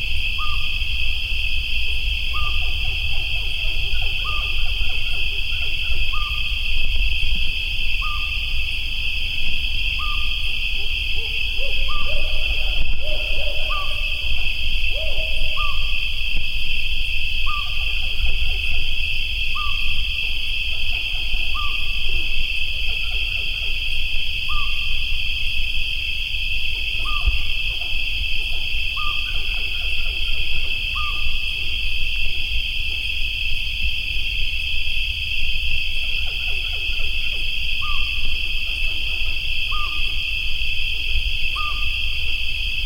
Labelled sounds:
Northern Pygmy Owl (Glaucidium californicum)
- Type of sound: call